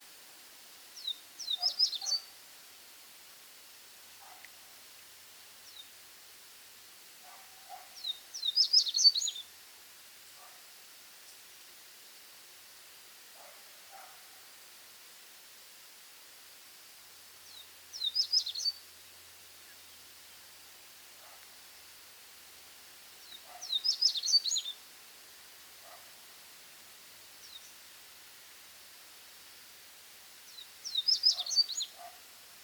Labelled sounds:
Yellow-bellied Seedeater (Sporophila nigricollis)
- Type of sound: song
- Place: Belo Vale, Minas Gerais, Brazil
- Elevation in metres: 800
- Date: 2013-04-23 16:35